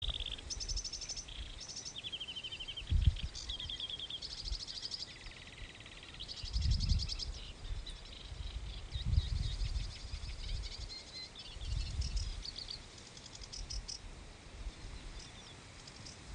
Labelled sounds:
Sedge Warbler (Acrocephalus schoenobaenus)
- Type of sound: song
- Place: Strängnäs Municipality, Södermanlands län, Sweden
- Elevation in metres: 10
- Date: 2019-05-31 07:28